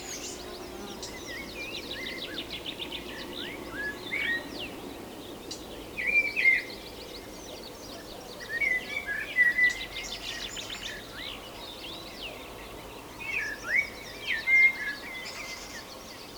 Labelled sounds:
Common Blackbird (Turdus merula)
- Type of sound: song